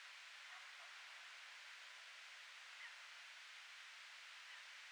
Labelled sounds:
Eurasian Coot (Fulica atra)
- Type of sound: nocturnal flight call
- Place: Augan, Morbihan, Bretagne, France
- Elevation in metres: 90
- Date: 2020-04-03 23:30